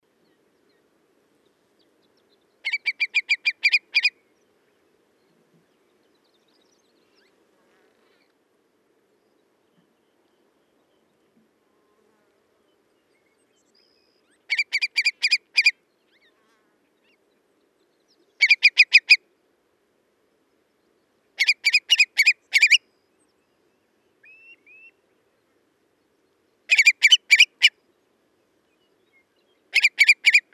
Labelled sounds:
Long-billed Curlew (Numenius americanus)
- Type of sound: call
- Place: Wet Mdw, ONeil Rd, Elko County, Nevada, United States
- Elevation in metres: 1800
- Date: 2019-06-11 12:02